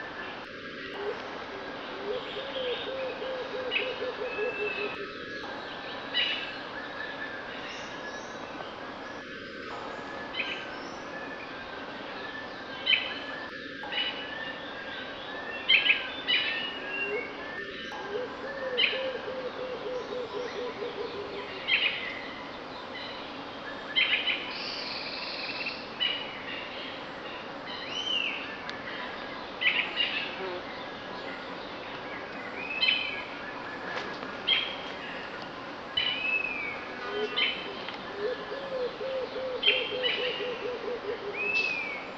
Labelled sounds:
Eastern Bronze-naped Pigeon (Columba delegorguei)
- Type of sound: song
- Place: Vikongwa camp and general area, Ndundulu, Udzungwa Mts, Tanzania
- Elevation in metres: 1575
- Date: 2018-11-04 15:34
- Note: Volume increase and an aggressive low applied using Audacity. Also, several minor narrow stop-band filter used. If anyone knows what is calling at ca. 0.245 sec I would like to know - I am thinking it could be the Diederik Cuckoo